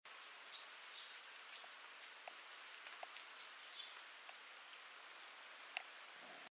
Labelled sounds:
Grey-chinned Hermit (Phaethornis griseogularis)
- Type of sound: call
- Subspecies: porcullae
- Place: El Caucho Biological Station, Tumbes, Peru
- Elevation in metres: 600
- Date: 2009-06-11 07:45
- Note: Natural vocalizations from a bird that flew by unseen at edge of semi-humid forest